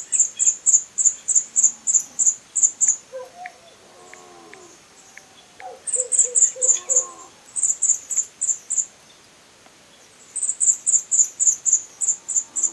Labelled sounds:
Glittering-throated Emerald (Chionomesa fimbriata)
- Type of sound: song